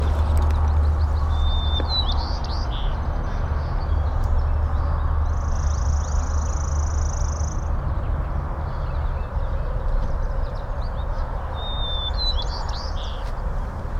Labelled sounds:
White-crowned Sparrow (Zonotrichia leucophrys)
- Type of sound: song
- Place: Haldimand (near York), Haldimand County, Ontario, Canada
- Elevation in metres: 180
- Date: 2016-05-11 12:07
- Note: Brief song from a White-crowned Sparrow during migration